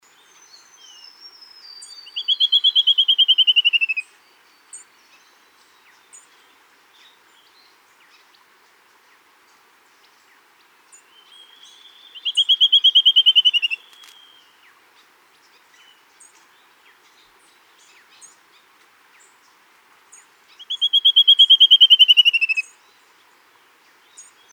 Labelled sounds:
Rufous-backed Antvireo (Dysithamnus xanthopterus)
- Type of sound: Song
- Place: Road to Pedra do Baú, Campos do Jordão, SP, Brazil
- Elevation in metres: 1400
- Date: 2002-04-04 07:36
- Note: Montane forest. After playback. Probably female